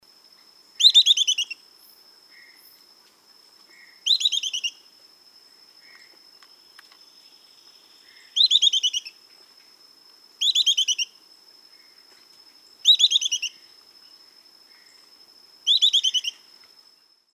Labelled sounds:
Scaled Antbird (Drymophila squamata)
- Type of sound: ST3 descending trill
- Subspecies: stictocorypha
- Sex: male
- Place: Ubatuba, SP. Folha Seca, Brazil
- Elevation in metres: 30
- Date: 2002-06-11 09:02
- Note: Coastal humid forest